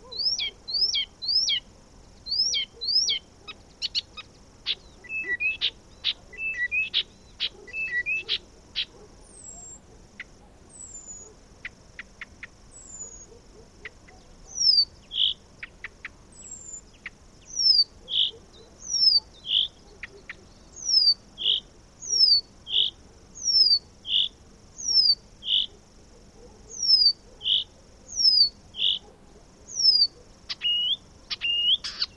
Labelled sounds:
Blyth's Reed Warbler (Acrocephalus dumetorum)
- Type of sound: song